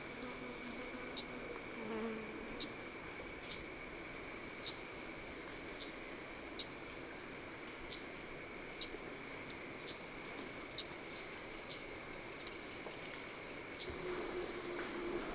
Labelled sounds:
Invisible Rail (Habroptila wallacii)
- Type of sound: song